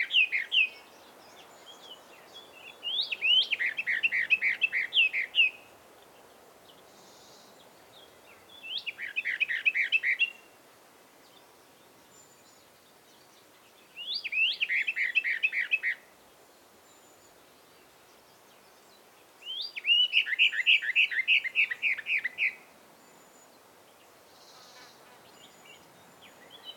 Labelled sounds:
Western Orphean Warbler (Curruca hortensis)
- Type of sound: song